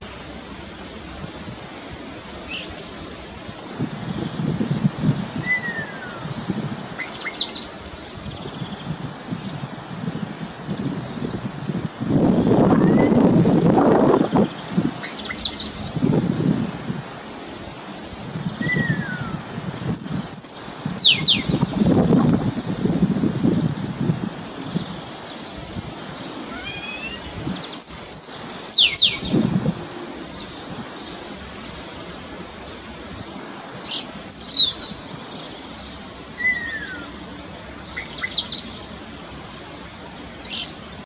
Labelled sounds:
Spotless Starling (Sturnus unicolor)
- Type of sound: song
- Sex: male
- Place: Yasmine Hammamet, Bouficha, Nabeul, Tunisia
- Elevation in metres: 0
- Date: 2018-04-30 07:02